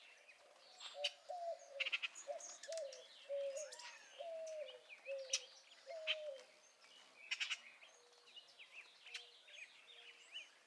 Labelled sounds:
Hooded Oriole (Icterus cucullatus)
- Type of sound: song